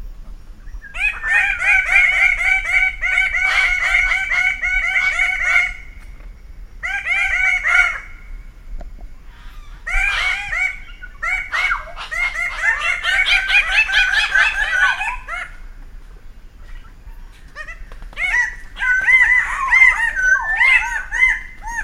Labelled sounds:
Red Bird-of-paradise (Paradisaea rubra)
- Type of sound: call